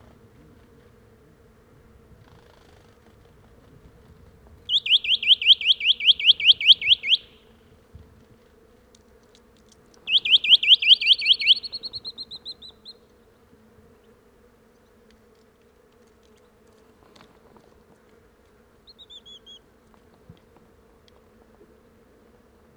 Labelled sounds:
Western Rock Nuthatch (Sitta neumayer)
- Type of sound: call, song
- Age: adult
- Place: Cambazli, Silifke, Mersin, Turkey
- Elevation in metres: 950
- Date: 2023-05-05 09:30